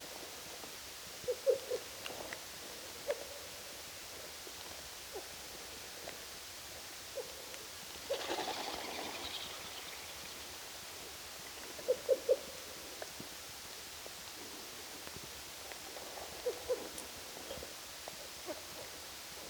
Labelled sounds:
Black Grouse (Lyrurus tetrix)
- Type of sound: call
- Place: Stensjön, Bjuråker, Hälsingland, Sweden
- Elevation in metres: 320
- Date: 2019-12-26 12:30
- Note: Recorded: General observations: Coniferous forest close to a mire (Stensjön Nature Reserve). Bird not seen. Sound classification and rendering: NatureGuides, 2020, Birds of Western Palearctic, AppStore Recording equipment: Wildtronics Pro Mini Parabolic, Mini Stereo PIP Microphone, Zoom H5 Recorder